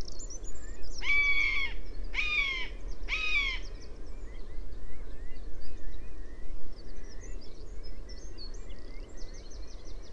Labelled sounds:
Common Buzzard (Buteo buteo)
- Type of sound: call